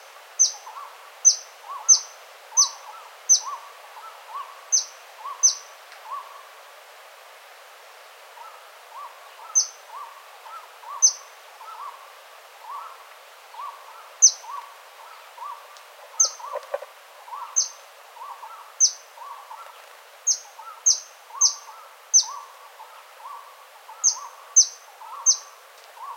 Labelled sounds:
Yellow-bellied Fantail (Chelidorhynx hypoxanthus)
- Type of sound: call